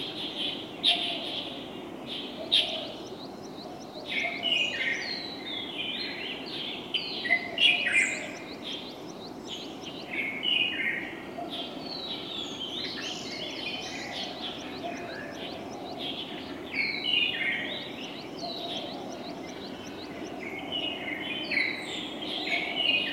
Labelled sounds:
Pale Thrush (Turdus pallidus)
- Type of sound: call